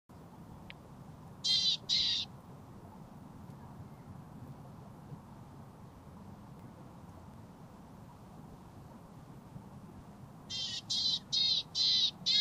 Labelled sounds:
Willow Tit (Poecile montanus)
- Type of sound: call
- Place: Oder-Spree (near Spreenhagen), Brandenburg, Germany
- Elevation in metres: 40
- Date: 2019-08-11 07:58